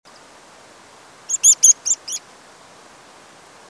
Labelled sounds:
Meadow Pipit (Anthus pratensis)
- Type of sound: flight call
- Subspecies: pratensis
- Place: Beinn MacDuibh, Am Mhonaidh Ruadh, Scotland, United Kingdom
- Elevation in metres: 1300
- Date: 2021-09-04 07:04